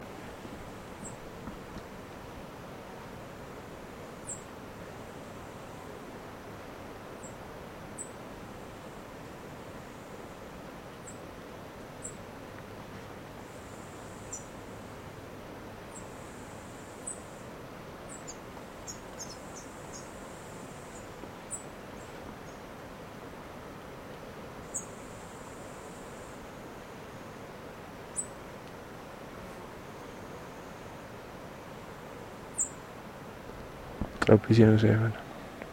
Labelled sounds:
Blue-capped Tanager (Sporathraupis cyanocephala)
- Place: Angostura. Antioquia, Colombia
- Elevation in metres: 2600
- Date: 2009-05-15 9:00